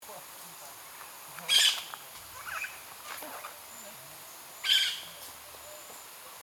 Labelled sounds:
Olive-throated Parakeet (Eupsittula nana)
- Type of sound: call, flight call
- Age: adult
- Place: Fairy Hill, Portland Parish, Jamaica
- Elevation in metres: 220
- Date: 2022-12-17 16:00
- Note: 2 birds flying by